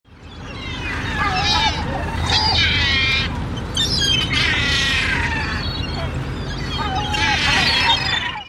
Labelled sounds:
Caspian Gull (Larus cachinnans)
- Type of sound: begging call
- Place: IJmuiden, Velsen, Noord-Holland, Netherlands
- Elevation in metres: 0
- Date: 2015-11-09 14:00
- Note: First winter (1CY) bird, probably a male in a group of 50-70 Larus marinus & 50-80 Larus argentatus. Group attracted with fish and a lot of feeding and territorial calling and activity around. This individual behaving typically for a Cachinans, trying to get some big chucks of fish from the bigger Marinus around him. While doing so, repeating typical nasal sound in flight and on the ground. Bird was found when it came flying over by sound, before seeing it